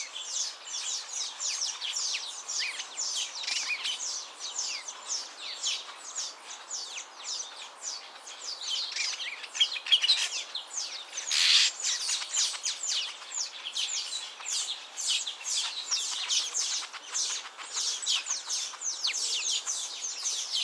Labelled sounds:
Cape Weaver (Ploceus capensis)